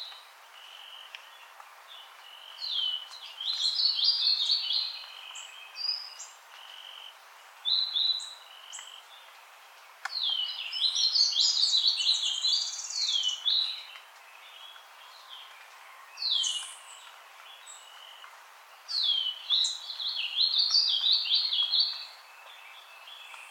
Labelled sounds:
Rufous-rumped Antwren (Euchrepomis callinota)
- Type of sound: song